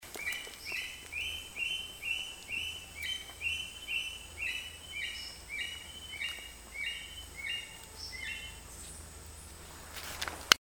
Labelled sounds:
Yellow-billed Nunbird (Monasa flavirostris)
- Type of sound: song
- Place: Bosque de los Carpinteros - San Jorge/Morelia, Caquetá, Colombia
- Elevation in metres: 260
- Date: 2021-08-26 15:30